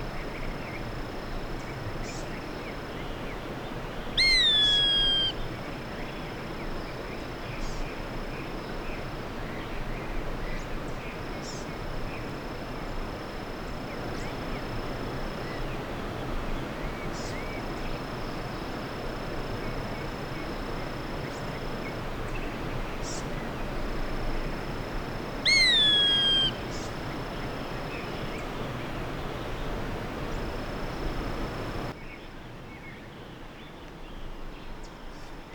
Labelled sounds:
Grey Hawk (Buteo plagiatus)
- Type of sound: call